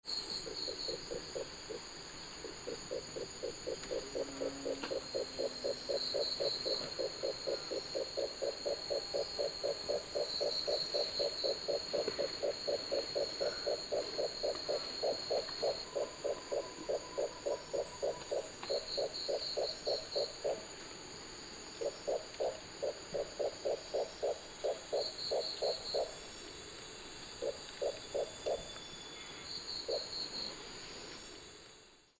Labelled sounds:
Large-tailed Nightjar (Caprimulgus macrurus)
- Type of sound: call
- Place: Prey Veng, Preah Vihear, Cambodia
- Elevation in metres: 90
- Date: 2012-12-26 17:57